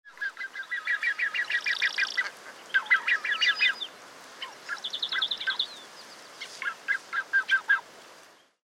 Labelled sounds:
Upland Goose (Chloephaga picta)
- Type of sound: call
- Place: Torres del Paine, XII Región, Chile
- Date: 2018-12-14 20:30